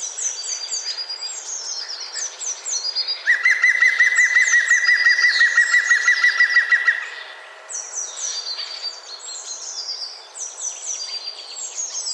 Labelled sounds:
European Green Woodpecker (Picus viridis)
- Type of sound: song